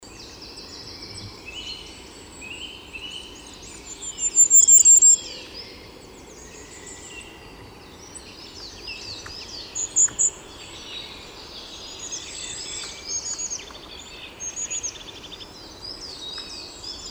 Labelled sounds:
Common Firecrest (Regulus ignicapilla)
- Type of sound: call, song
- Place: Lonnekerberg-West, Enschede, Overijssel, Netherlands
- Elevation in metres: 50
- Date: 2019-03-23 08:10